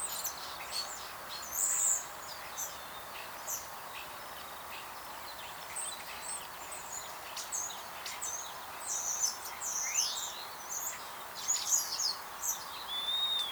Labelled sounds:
Common Starling (Sturnus vulgaris)